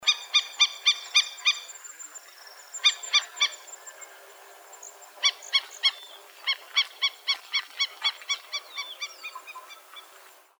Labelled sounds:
African Wattled Lapwing (Vanellus senegallus)
- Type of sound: alarm call
- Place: Ishasha, Queen Elizabeth National Park, Uganda
- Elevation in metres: 1000
- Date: 2015-03-02 15:13